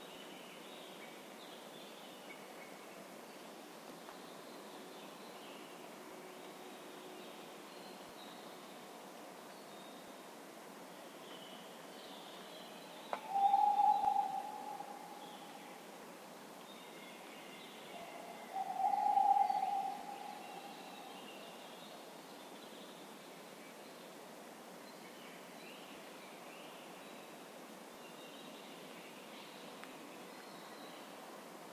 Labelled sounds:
Tawny Owl (Strix aluco)
- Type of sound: song